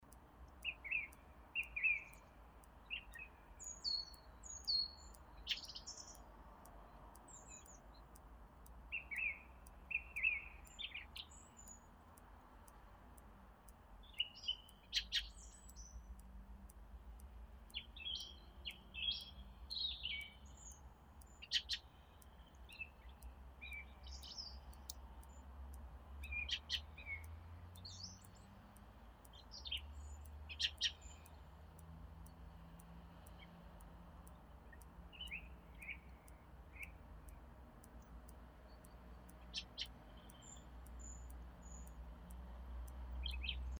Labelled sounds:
Song Thrush (Turdus philomelos)
- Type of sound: call, song
- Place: Vennesla, Vest-Agder, Norway
- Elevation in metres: 45
- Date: 2016-04-20 07:50
- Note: Edited in Adobe Audition. Used Adaptive Noise reduction to get rid of heavy traffic-noise close to the recording site